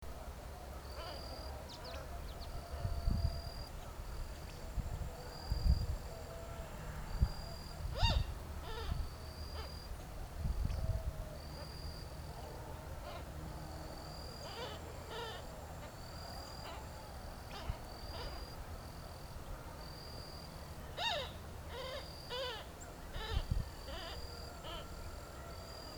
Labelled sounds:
Least Grebe (Tachybaptus dominicus)
- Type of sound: call
- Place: El Tizatillo, near Tegucigalpa, Honduras
- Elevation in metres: 1300
- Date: 2017-12-14 16:00